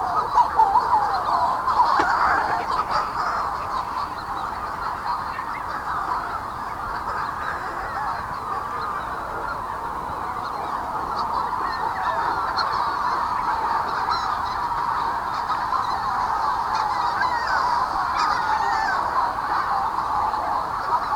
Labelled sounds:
Manx Shearwater (Puffinus puffinus)